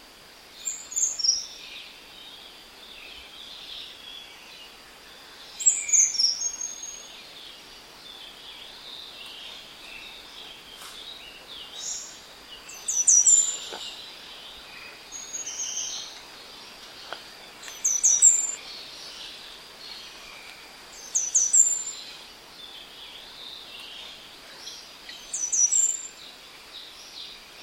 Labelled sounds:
Damar Flycatcher (Ficedula henrici)
- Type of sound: song